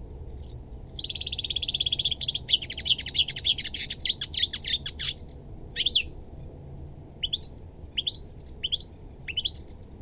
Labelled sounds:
Marsh Warbler (Acrocephalus palustris)
- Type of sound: song